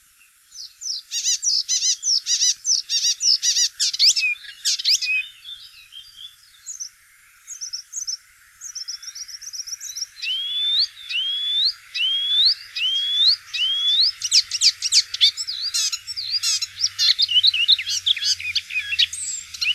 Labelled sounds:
Icterine Warbler (Hippolais icterina)
- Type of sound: song
- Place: Berlin, Berlin, Germany
- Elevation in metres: 50
- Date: 2013-05-09 10:30